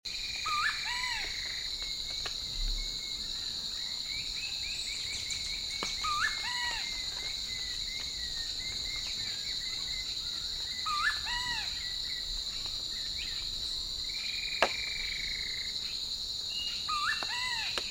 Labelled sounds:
Brown-banded Puffbird (Notharchus ordii)
- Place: PNN Chiribiquete, mesay Alto, Colombia
- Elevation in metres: 350
- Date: 2000-01-01